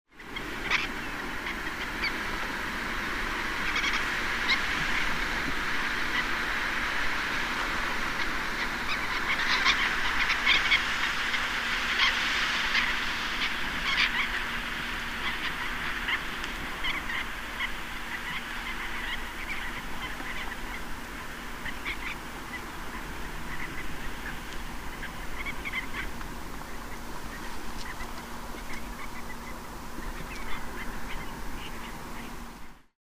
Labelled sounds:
Bar-tailed Godwit (Limosa lapponica)
- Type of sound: call
- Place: Al Juwairiya, Ash Sharqiyah South Governorate, Oman
- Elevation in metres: 0
- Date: 2023-01-20 07:00
- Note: Large group in flight barely calling